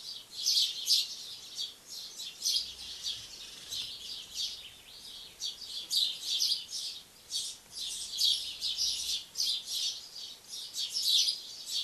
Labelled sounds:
House Sparrow (Passer domesticus)